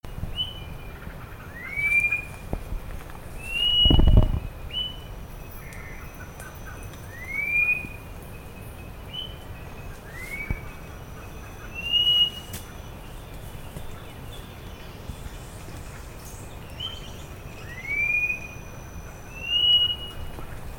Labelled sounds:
Blackcap Illadopsis (Illadopsis cleaveri)
- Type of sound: song
- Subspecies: johnsoni
- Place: Tiwai Island Wildlife Sanctuary, Sierra Leone
- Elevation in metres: 130
- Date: 2022-12-06 09:00